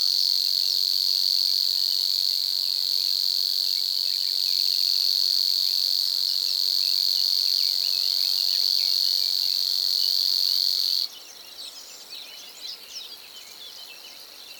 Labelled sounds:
Savi's Warbler (Locustella luscinioides)